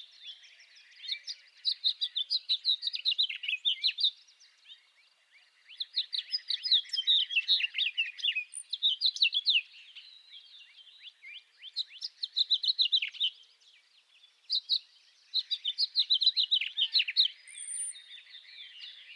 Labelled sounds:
House Finch (Haemorhous mexicanus)